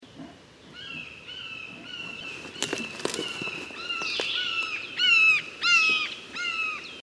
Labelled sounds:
Red-shouldered Hawk (Buteo lineatus)
- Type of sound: call
- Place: Caroline (near Brooktondale), Tompkins County, New York, United States
- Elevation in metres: 550
- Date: 2019-06-11 08:15
- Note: Bird calling from a distance